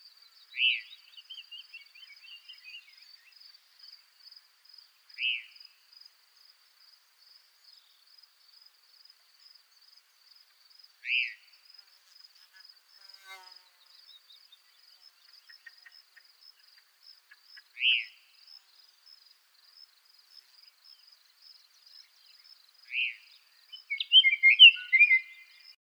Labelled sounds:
Scott's Oriole (Icterus parisorum)
- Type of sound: song